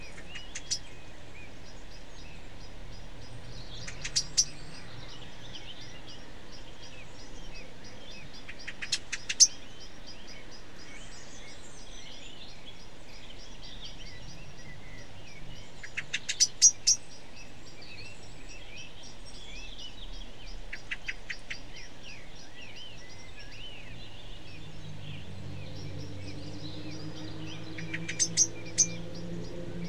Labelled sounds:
Song Thrush (Turdus philomelos)
- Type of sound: call
- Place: Gmina Szczawnica (near Szczawnica), nowotarski, małopolskie, Poland
- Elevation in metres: 550
- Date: 2018-05-25 22:30
- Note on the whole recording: Automated SM2 recording